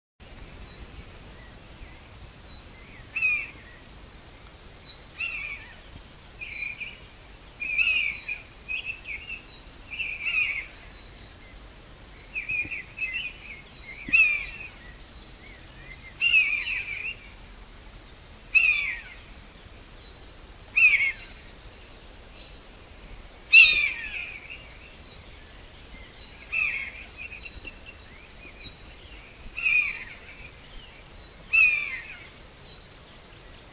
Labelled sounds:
Common Buzzard (Buteo buteo)
- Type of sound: flight call
- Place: Stankovo nive, Strelcha, Pazardzhik Province, Bulgaria
- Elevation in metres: 600
- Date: 2015-05-05 15:54